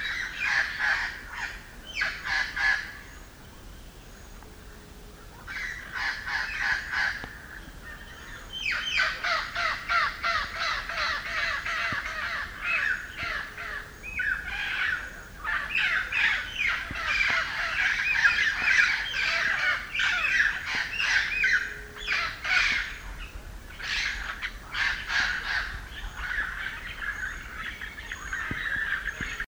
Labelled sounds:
Red-crowned Amazon (Amazona viridigenalis)
- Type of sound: call